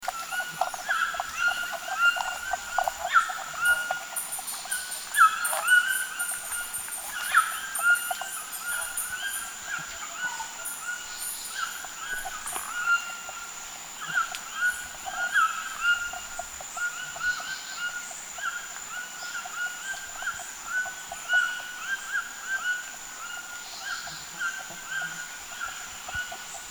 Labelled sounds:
White-throated Toucan (Ramphastos tucanus)
- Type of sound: song
- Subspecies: tucanus
- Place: São Miguel do Guamá, Pará, Brazil
- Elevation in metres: 10
- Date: 2012-11-16 06:30